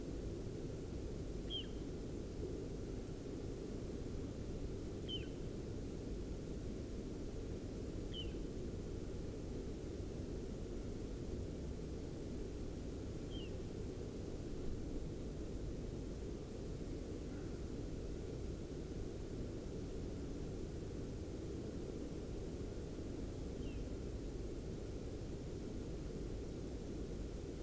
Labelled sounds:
Little Ringed Plover (Charadrius dubius)
- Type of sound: nocturnal flight call
- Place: Avignon, Vaucluse, Provence-Alpes-Côte d'Azur, France
- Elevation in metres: 20
- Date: 2020-04-11 00:45